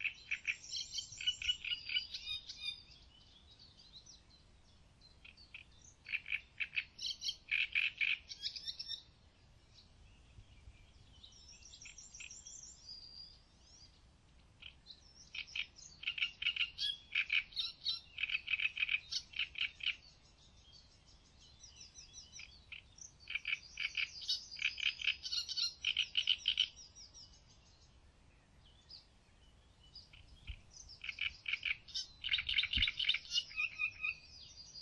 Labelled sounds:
Great Reed Warbler (Acrocephalus arundinaceus)
- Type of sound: song